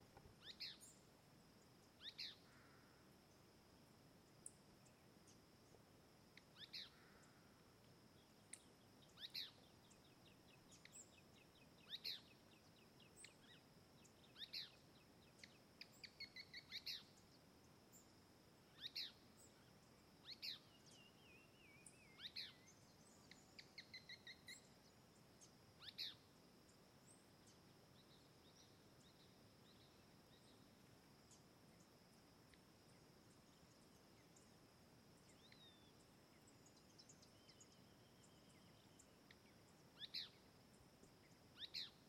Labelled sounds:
Pale-breasted Spinetail (Synallaxis albescens)
- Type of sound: song
- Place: Agrado, Huila, Colombia
- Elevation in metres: 750
- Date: 2015-07-23 09:00